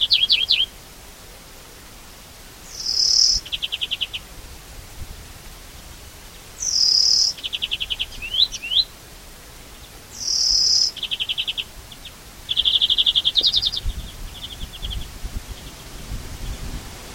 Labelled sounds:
European Greenfinch (Chloris chloris)
- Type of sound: song